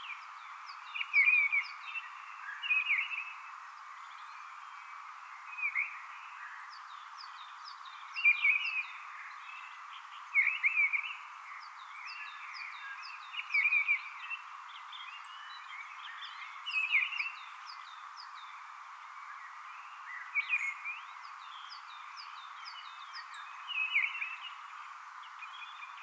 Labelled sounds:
Mistle Thrush (Turdus viscivorus)